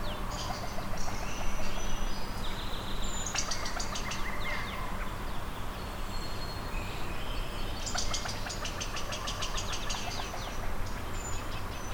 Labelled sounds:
California Quail (Callipepla californica)